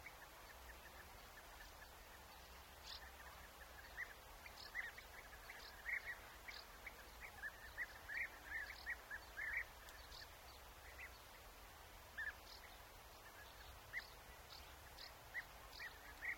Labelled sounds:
European Bee-eater (Merops apiaster)